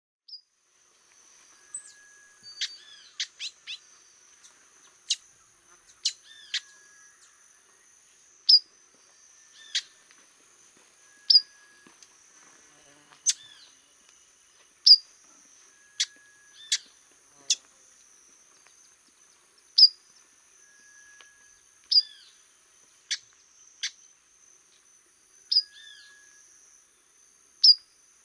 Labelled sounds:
White-naped Seedeater (Sporophila fringilloides)